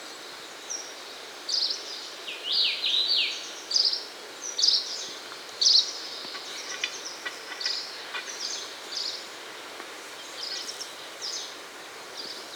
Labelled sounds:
Two-barred Warbler (Phylloscopus plumbeitarsus)
- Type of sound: call
- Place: Road to Teplie Ozera, Irkutsk Oblast, Russian Federation
- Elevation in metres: 480
- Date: 2019-06-20 05:00